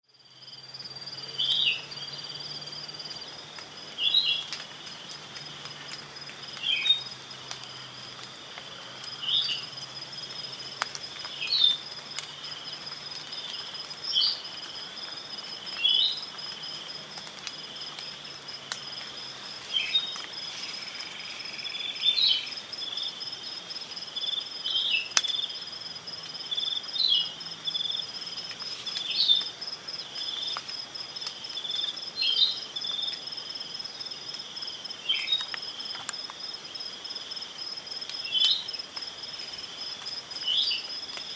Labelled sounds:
Andean Solitaire (Myadestes ralloides)
- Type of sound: song
- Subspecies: venezuelensis
- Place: Palanda, Zamora Chinchipe, Ecuador
- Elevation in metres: 1300
- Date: 2016-02-23 07:00